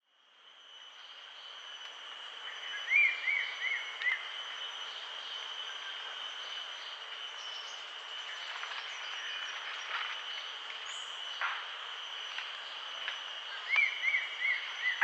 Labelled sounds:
Crested Serpent Eagle (Spilornis cheela)
- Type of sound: song
- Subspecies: malayensis
- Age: adult
- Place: Ketam Mangroves, Pulau Ubin, Singapore
- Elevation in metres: 10
- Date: 2021-03-24 11:30